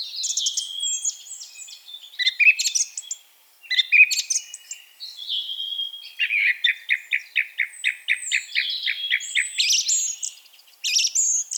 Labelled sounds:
Song Thrush (Turdus philomelos)
- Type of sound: song